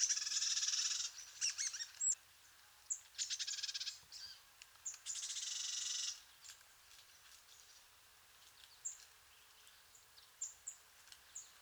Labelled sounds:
Bridled Titmouse (Baeolophus wollweberi)
- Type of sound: call